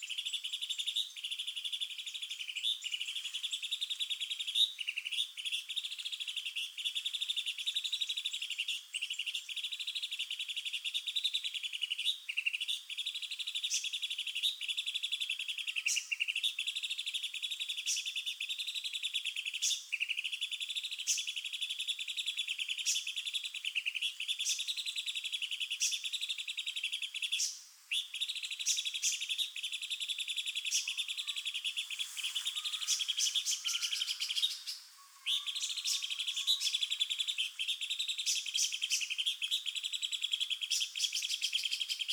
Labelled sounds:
Horsfield's Babbler (Malacocincla sepiaria)
- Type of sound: alarm call
- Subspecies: sepiaria
- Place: Gunung Tangkuban Parahu, Lembang, Bandung Barat, Jawa Barat, Indonesia
- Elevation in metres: 1700
- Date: 2014-09-27 09:24